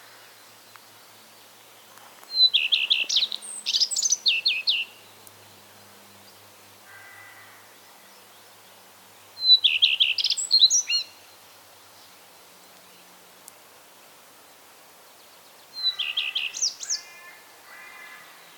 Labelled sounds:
Common Redstart (Phoenicurus phoenicurus)
- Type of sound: song
- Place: Kalmthout, Antwerpen, Vlaanderen, Belgium
- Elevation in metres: 30
- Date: 2019-04-07 00:00